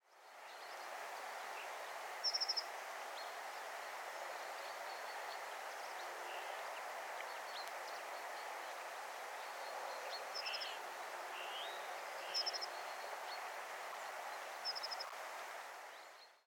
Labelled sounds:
Dunnock (Prunella modularis)
- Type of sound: flight call
- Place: Arrondissement du Mans (near Neuville-sur-Sarthe), Sarthe, Pays de la Loire, France
- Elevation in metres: 120
- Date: 2023-10-24 09:00